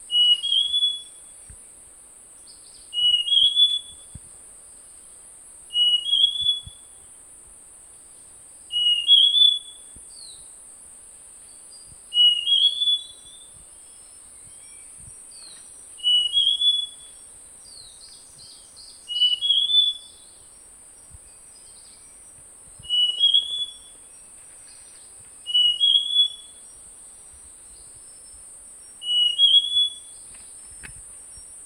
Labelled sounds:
Large Niltava (Niltava grandis)
- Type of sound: song
- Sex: male
- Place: Upper Border Police Checkpoint, Doi Lang, Thailand
- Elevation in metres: 2000
- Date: 2014-02-27 10:30
- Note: One male a few m up in small tree, in primary forest on western ridge on Burmese border at 2000m